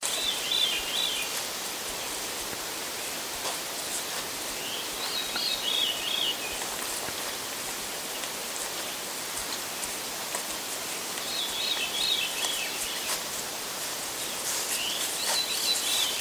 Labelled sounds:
Veery (Catharus fuscescens)
- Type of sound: song
- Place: Bashakill, Sullivan, New York, United States
- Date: 2013-05-27 17:00